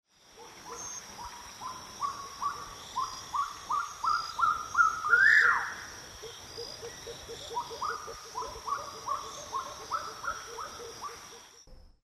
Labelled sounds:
Pauraque (Nyctidromus albicollis)
- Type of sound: song
- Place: Los Alpes, Nicaragua
- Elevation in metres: 450
- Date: 2004-10-15 05:00
- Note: This is the full song